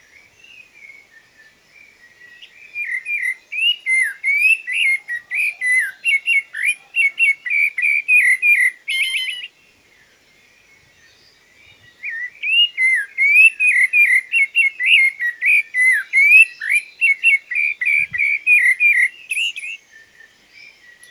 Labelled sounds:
Rufous-bellied Thrush (Turdus rufiventris)
- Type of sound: song